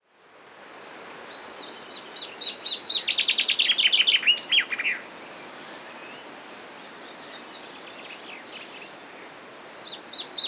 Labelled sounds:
Common Chaffinch (Fringilla coelebs)
- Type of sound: song
- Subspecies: moreletti
- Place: Azores, Portugal
- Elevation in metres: 480
- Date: 2015-07-02 13:00
- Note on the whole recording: Same bird as XC256018. High-pass filtered (500Hz, 6dB)